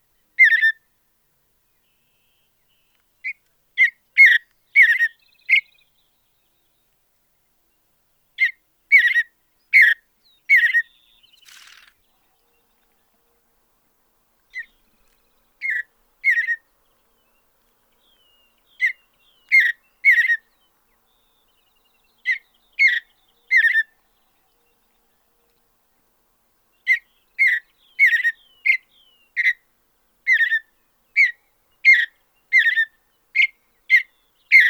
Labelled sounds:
Mountain Bluebird (Sialia currucoides)
- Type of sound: dawn song